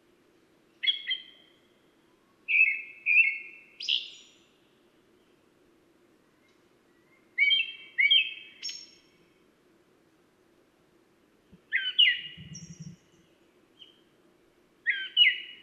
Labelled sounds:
Black Thrush (Turdus infuscatus)
- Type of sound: song